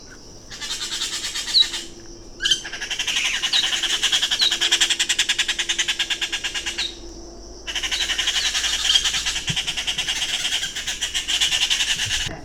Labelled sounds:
Yucatan Jay (Cyanocorax yucatanicus)
- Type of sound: call
- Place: Chemuyil predio el venado Tulum, Quintana Roo, Mexico
- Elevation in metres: 10
- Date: 2018-06-29 07:30